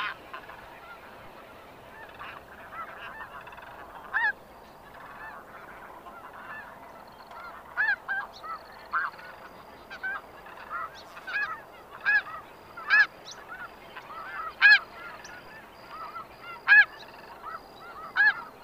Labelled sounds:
Snow Goose (Anser caerulescens)